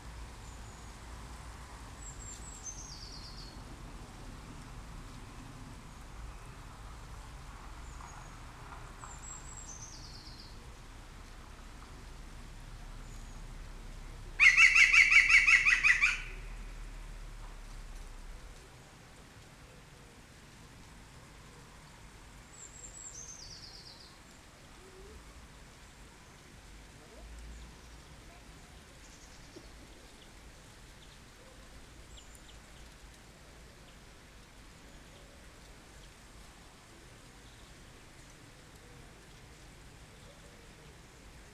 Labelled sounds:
European Green Woodpecker (Picus viridis)
- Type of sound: song